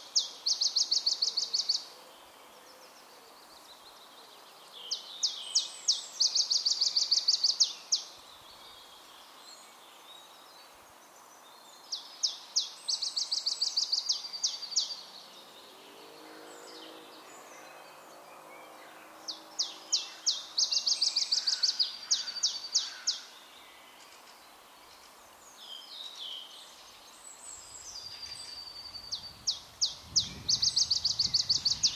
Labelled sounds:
Iberian Chiffchaff (Phylloscopus ibericus)
- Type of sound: song